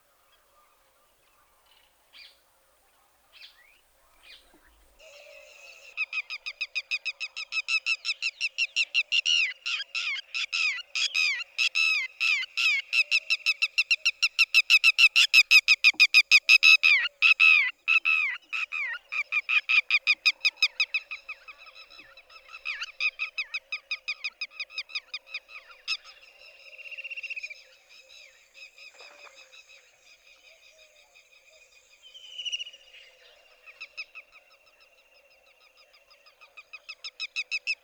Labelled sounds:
Red-wattled Lapwing (Vanellus indicus)
- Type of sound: call
- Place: Bharatpur, Rajasthan, India
- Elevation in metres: 180